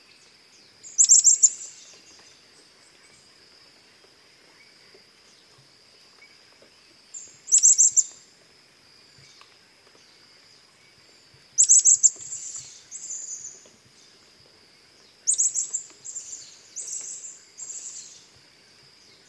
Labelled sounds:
Philippine Hanging Parrot (Loriculus philippensis)
- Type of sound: call
- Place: New Bataan, Compostela Valley, Davao Region, Philippines
- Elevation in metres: 1100
- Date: 2016-03-27 16:30